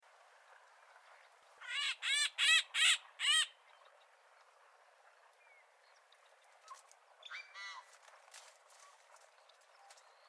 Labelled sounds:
Yellow-headed Blackbird (Xanthocephalus xanthocephalus)
- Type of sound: call, song
- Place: Marble Hot Springs Road, Loyalton (in Sierra Valley), California, United States
- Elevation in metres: 1500
- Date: 2013-05-16 10:10